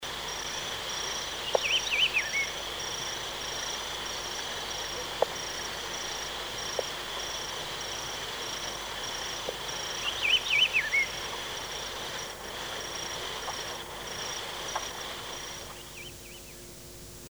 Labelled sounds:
Rufous-browed Peppershrike (Cyclarhis gujanensis)
- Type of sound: song
- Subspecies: contrerasi
- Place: Cajamarca: above San José de Lourdes, Peru
- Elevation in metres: 1600
- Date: 1983-09-02